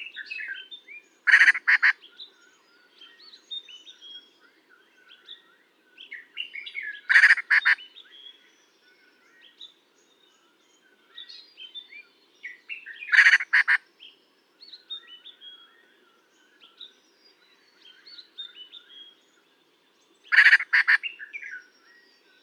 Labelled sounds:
Grey Treepie (Dendrocitta formosae)
- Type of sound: call